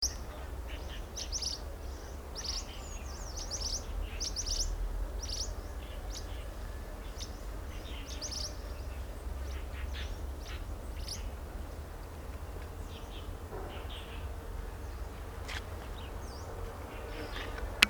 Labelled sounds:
Swinhoe's Minivet (Pericrocotus cantonensis)
- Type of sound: call
- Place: Nanchang. Southern end of Qianhu, China
- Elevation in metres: 40
- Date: 2015-04-11 14:30
- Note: Male calling perched in open tree, very close, the call is quiet